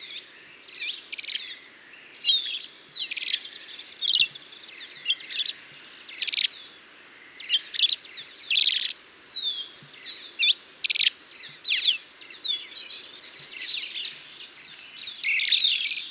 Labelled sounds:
Sooty Thrush (Turdus nigrescens)
- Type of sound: song